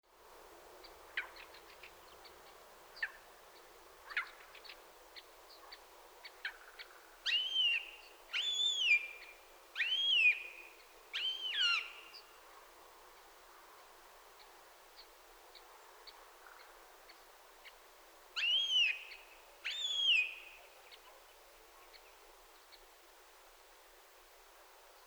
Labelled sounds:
Eurasian Jay (Garrulus glandarius)
- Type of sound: call, imitation
- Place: Gmina Lipowiec Kościelny (near Cegielnia Lewicka), mławski, mazowieckie, Poland
- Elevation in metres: 160
- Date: 2017-02-26 10:00